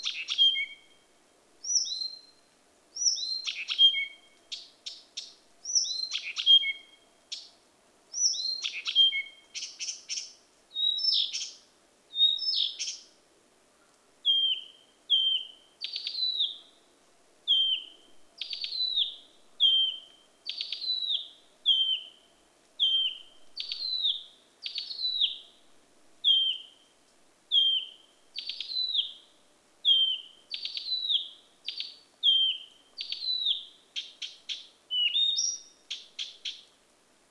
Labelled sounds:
Blyth's Reed Warbler (Acrocephalus dumetorum)